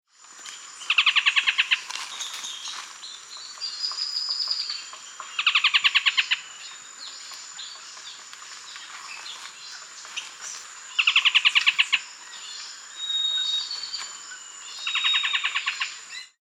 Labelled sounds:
Chiriqui Foliage-gleaner (Automolus exsertus)
- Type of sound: song
- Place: Esquinas lodge, Piedras Blancas NP, Puntarenas, Costa Rica
- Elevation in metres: 100
- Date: 2010-03-20 11:05
- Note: (Background: Dot-winged Antwren, Tawny-crowned Greenlet)